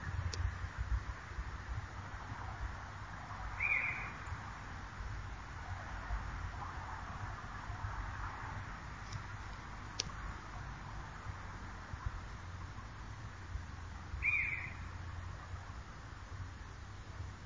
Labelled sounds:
Common Buzzard (Buteo buteo)
- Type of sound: flight call
- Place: Cheltenham-Park, Göttingen, Niedersachsen, Germany
- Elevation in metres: 170
- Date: 2017-09-29 16:30
- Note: One individual was seen flying over the canopy of a small patch of forest (less 2 ha) in a park within the city. It did some circular flies and then it disappears suddenly. Recording distance was aprox 30 meters. I amplified the cut (6 db) and I didn't use microphone